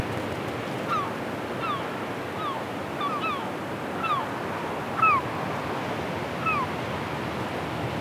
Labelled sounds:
Slaty-backed Gull (Larus schistisagus)
- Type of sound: flight call
- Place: Koshimizu, Shari District, Hokkaido, Japan
- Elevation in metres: 10
- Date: 2023-11-02 07:30